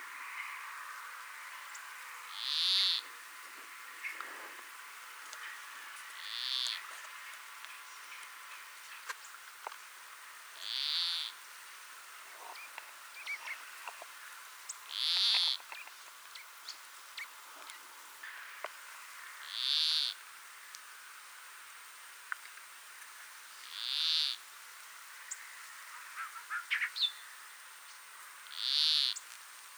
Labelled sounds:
Peruvian Plantcutter (Phytotoma raimondii)
- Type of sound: song?